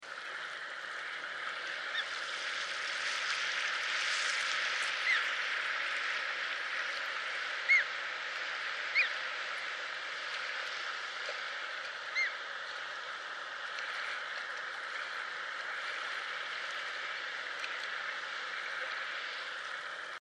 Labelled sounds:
Sooty Oystercatcher (Haematopus fuliginosus)
- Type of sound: alarm call, call
- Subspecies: fuliginosus
- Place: Point Quobba, Quobba, Macleod, Western Australia, Australia
- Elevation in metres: 10
- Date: 2012-05-14 10:50
- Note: Two birds scared off by pedestrians, calling as they fly over surf.Recording equipment: Telinga Pro 7 Stereo Dat mic, sound devices 702